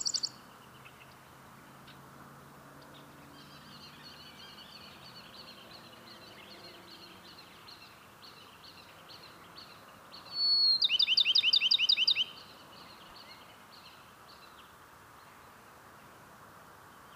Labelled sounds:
Bachman's Sparrow (Peucaea aestivalis)
- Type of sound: song